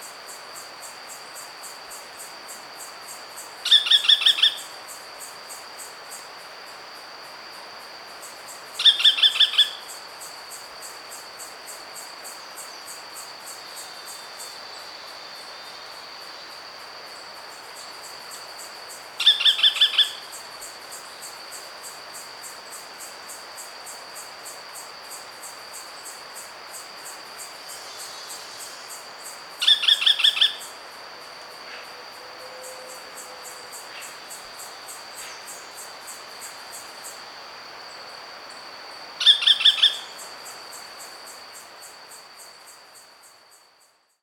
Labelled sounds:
White-eyed Foliage-gleaner (Automolus leucophthalmus)
- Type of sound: song